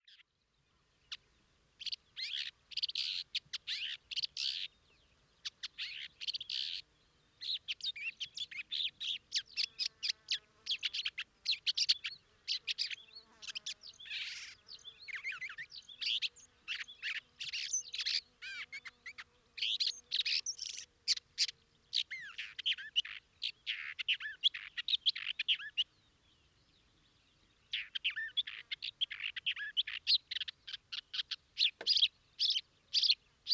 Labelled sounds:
Woodchat Shrike (Lanius senator)
- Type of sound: song
- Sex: male
- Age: adult
- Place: Páramos del Duratón (near Burgomillodo), Segovia, Castilla y León, Spain
- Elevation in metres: 1000
- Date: 2022-05-06 11:00
- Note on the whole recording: Bird perched on a juniper tree and at the end of the recording, flies (Hoces del Duraton Natural Park)